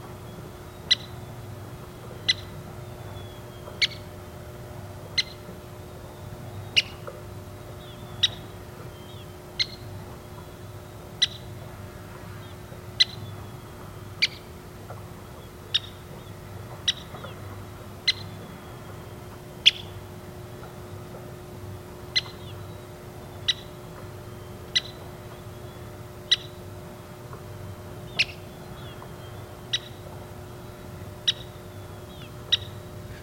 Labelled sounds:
Western Kingbird (Tyrannus verticalis)
- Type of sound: call